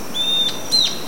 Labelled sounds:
Southern Beardless Tyrannulet (Camptostoma obsoletum)
- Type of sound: song
- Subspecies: pusillum
- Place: Nunchía, Casanare, Colombia
- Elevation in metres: 420
- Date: 2012-02-18 06:58